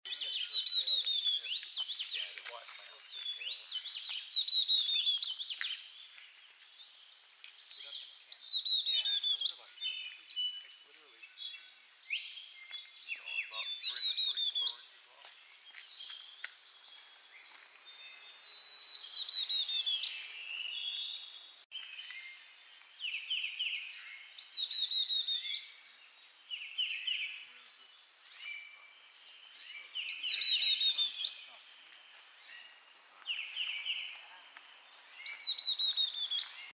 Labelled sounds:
Yellow-bellied Tyrannulet (Ornithion semiflavum)
- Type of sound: song
- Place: Reserva de la Biosfera Selva el Ocote, Chiapas, Mexico
- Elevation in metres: 800
- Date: 2015-03-20 09:55
- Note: response to playback; in the canopy; interval shortened at 0:22